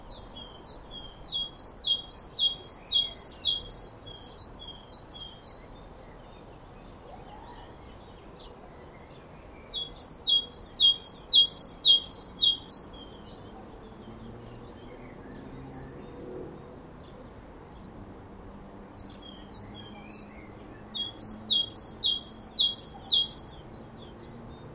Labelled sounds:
Great Tit (Parus major)
- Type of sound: song
- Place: Poitiers, Vienne, Nouvelle-Aquitaine, France
- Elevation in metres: 100
- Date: 2018-05-10 14:30
- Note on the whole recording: In a garden